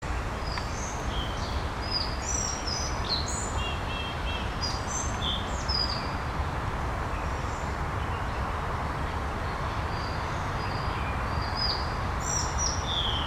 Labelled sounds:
Collared Flycatcher (Ficedula albicollis)
- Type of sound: song
- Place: Cheboksary, gorod Cheboksary, Республика Чувашская - Чувашия, Russian Federation
- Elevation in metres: 190
- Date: 2018-06-01 08:00